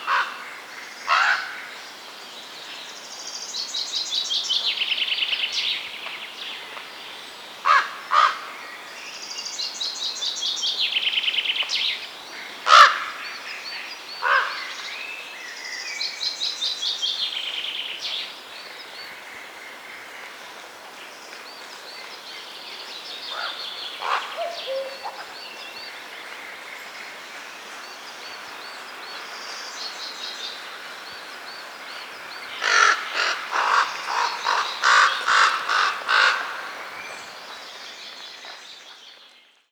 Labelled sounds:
Northern Raven (Corvus corax)
- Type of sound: call